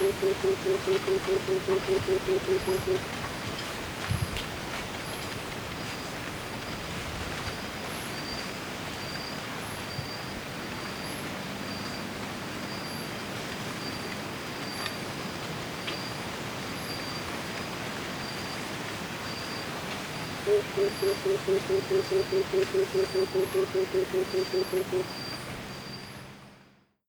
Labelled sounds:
White-mantled Barbet (Capito hypoleucus)
- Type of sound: song